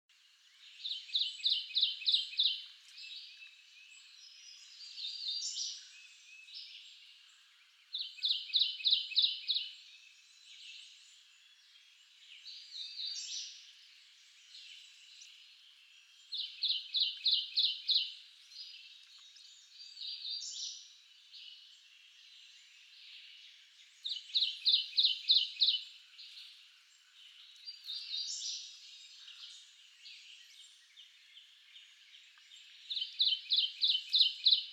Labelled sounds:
Kentucky Warbler (Geothlypis formosa)
- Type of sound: song
- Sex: male
- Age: adult
- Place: Greer Crossing Campground, Mark Twain NF, Missouri, United States
- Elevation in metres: 180
- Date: 2023-05-10 07:23
- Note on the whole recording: not seen; interval shortened at 0:36, 1:04, 2:03